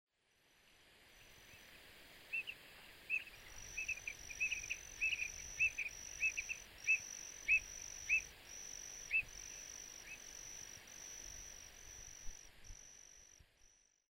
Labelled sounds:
Sharp-tailed Grass Tyrant (Culicivora caudacuta)
- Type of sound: call
- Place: Reserva Rincon Santa Maria, Ituzaingo, Corrientes, Argentina